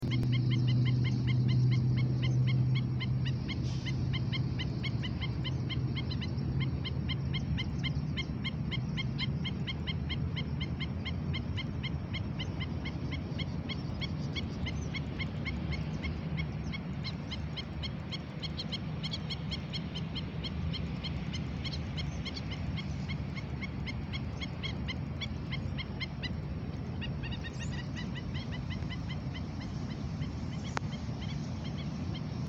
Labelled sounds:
Black-necked Stilt (Himantopus mexicanus)
- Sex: female, male
- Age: adult
- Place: Codazzi Park (near Turmero), Santiago Mariño, Aragua, Venezuela
- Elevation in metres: 460
- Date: 2020-10-22 08:30